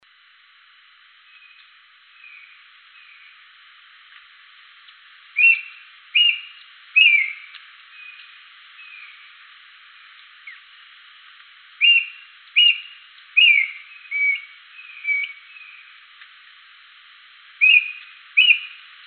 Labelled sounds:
Chestnut-backed Antbird (Poliocrania exsul)
- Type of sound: song
- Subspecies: exsul
- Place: Refugio Bartola, Nicaragua
- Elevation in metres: 0
- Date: 2004-07-26 16:15
- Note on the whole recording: Adult and juvenile males forgaing, singing together